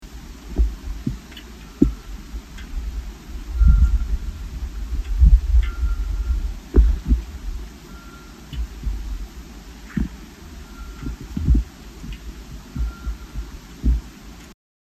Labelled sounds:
Eurasian Pygmy Owl (Glaucidium passerinum)
- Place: Styggkärrets Naturreservat, Sweden
- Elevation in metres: 70
- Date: 2022-03-05 18:00